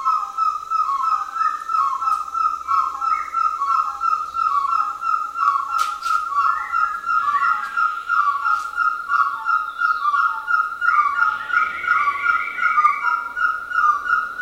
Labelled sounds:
Red-breasted Partridge (Arborophila hyperythra)